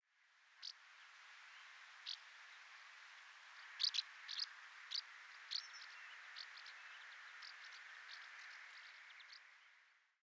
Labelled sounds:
Common House Martin (Delichon urbicum)
- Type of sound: call
- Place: Burgh-Haamstede, Schouwen-Duiveland, Zeeland, Netherlands
- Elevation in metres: 10
- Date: 2021-08-25 08:11